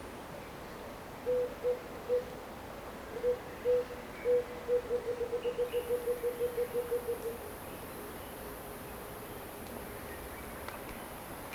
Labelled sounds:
Tambourine Dove (Turtur tympanistria)
- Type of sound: song